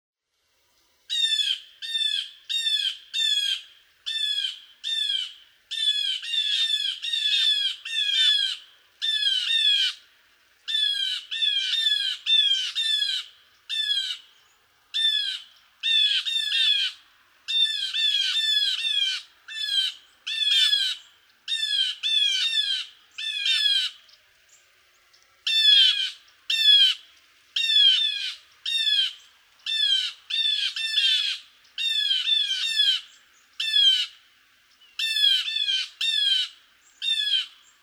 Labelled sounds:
Blue Jay (Cyanocitta cristata)
- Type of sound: call
- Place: Oak Hammock Trail, Merritt Island NWR, Brevard County, Florida, United States
- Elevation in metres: 0
- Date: 2014-01-19 08:55
- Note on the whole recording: two or three Blue Jays seemed to be mobbing something unknown, surrounding species of birds seemed to get upset also